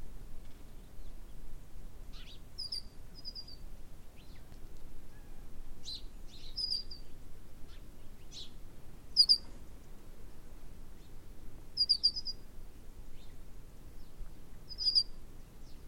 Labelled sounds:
Dunnock (Prunella modularis)
- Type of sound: call